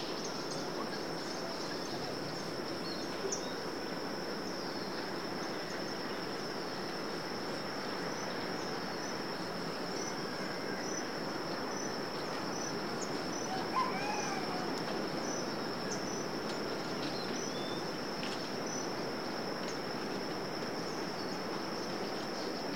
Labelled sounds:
Scrub Blackbird (Dives warczewiczi)
- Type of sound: song